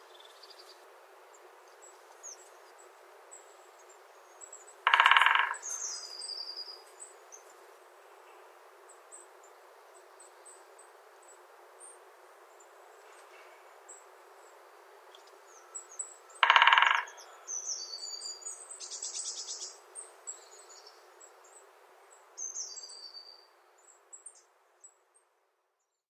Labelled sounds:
Great Spotted Woodpecker (Dendrocopos major)
- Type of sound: drumming